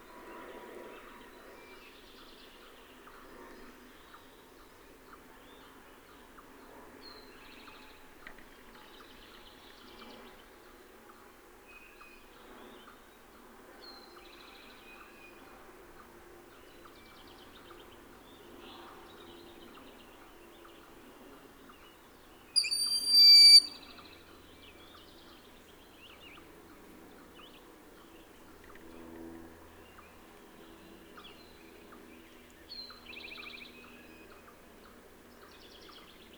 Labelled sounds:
Broad-winged Hawk (Buteo platypterus)
- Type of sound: call